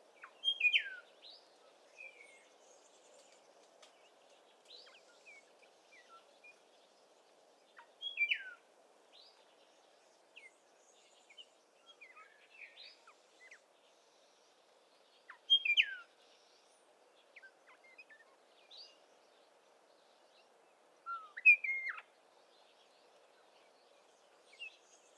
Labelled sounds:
Red-winged Starling (Onychognathus morio)
- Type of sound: call